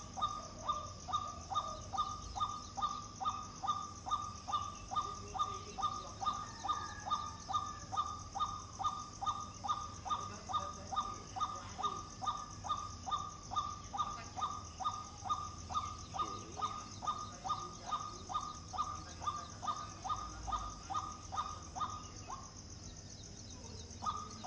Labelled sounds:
White-breasted Waterhen (Amaurornis phoenicurus)
- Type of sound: call